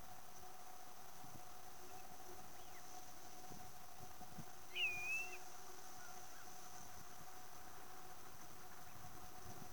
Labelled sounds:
Grey Plover (Pluvialis squatarola)
- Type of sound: call, flight call
- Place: Tacumshin Lake (East End), County Wexford, Ireland
- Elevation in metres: 0
- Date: 2023-11-25 22:00